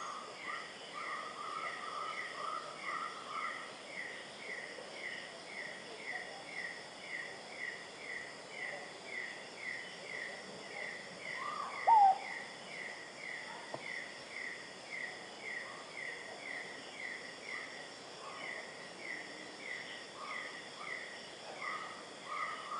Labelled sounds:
Collared Scops Owl (Otus lettia)
- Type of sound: song